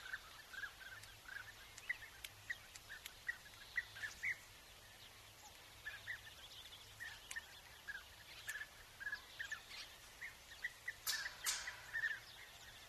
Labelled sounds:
European Bee-eater (Merops apiaster)